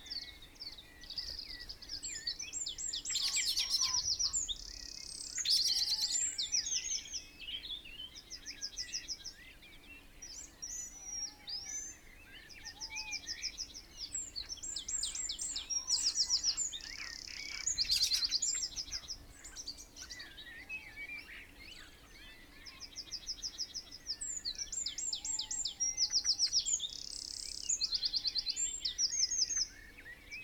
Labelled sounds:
Common Blackbird (Turdus merula)